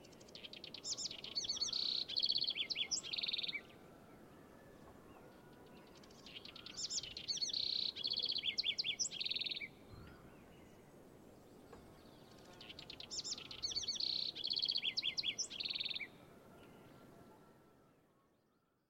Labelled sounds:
House Wren (Troglodytes aedon)
- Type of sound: song
- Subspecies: chilensis
- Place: Ancud, Chiloe, Los Lagos, Chile
- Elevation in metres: 30
- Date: 2019-10-21 08:00